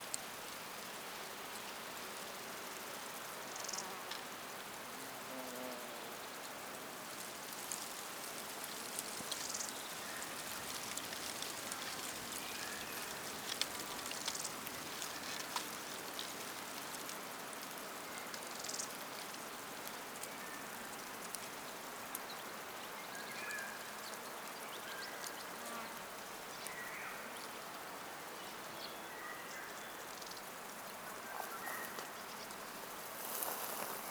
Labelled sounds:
Zapatero's Saddle Bush-cricket (Albarracinia zapaterii)
- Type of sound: ? calling song
- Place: (Extremadura - Badajoz); along road to Monasterio de Santa Maria de Tentudia, 2016-07-02 loc, Spain
- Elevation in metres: 5
- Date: 2016-07-02 15:56